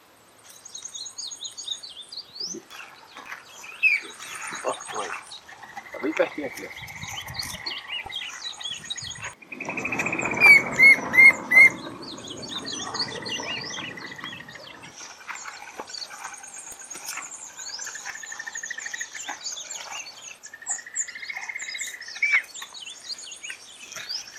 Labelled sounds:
Great Xenops (Megaxenops parnaguae)
- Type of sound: song
- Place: Sítio Pau Preto, Potengi-CE, Ceará, Brazil
- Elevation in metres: 550
- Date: 2019-01-05 15:54